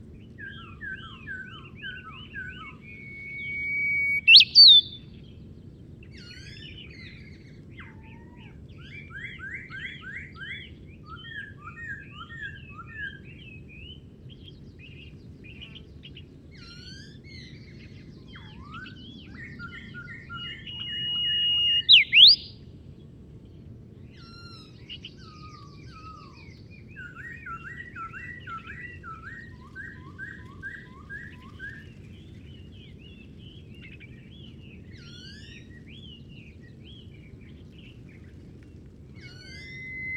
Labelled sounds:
Brown-flanked Bush Warbler (Horornis fortipes)
- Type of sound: song
- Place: Tai Mo Shan, Tsuen Wan District, New Territories, Hong Kong SAR, China
- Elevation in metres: 600
- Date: 2014-04-17 08:30